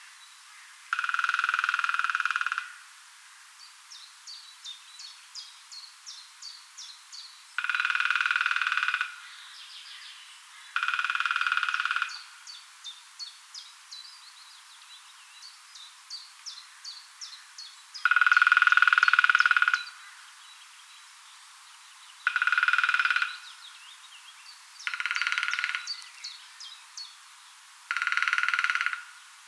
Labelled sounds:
Lesser Spotted Woodpecker (Dryobates minor)
- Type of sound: drumming
- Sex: male
- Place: Erp - Goorsche bossen, Netherlands
- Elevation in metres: 20
- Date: 2013-05-05 10:05
- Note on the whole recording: Male of lesser spotted woodpecker drumming on a dead branch of a birch. Sometimes searching for insects, but most of the time drumming and looking around